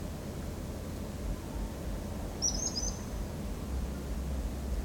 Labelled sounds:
Common Sandpiper (Actitis hypoleucos)
- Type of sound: nocturnal flight call
- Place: Moeskroen, Henegouwen, Waals Gewest, Belgium
- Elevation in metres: 40
- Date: 2020-08-16 02:00